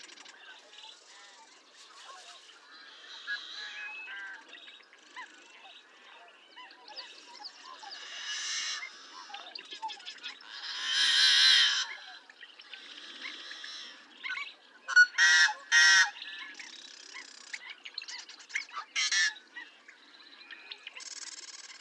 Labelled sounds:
Yellow-headed Blackbird (Xanthocephalus xanthocephalus)